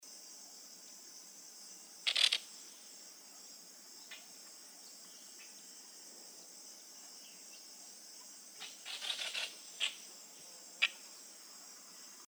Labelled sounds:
Amazon Kingfisher (Chloroceryle amazona)
- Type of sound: flight call
- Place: ARCC, Madre de Dios, Peru
- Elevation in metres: 240
- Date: 2013-03-04 16:58
- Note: One individual calling while hunting